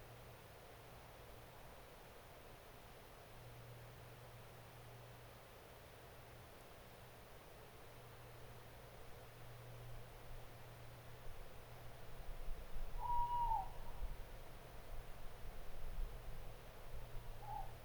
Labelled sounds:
Tawny Owl (Strix aluco)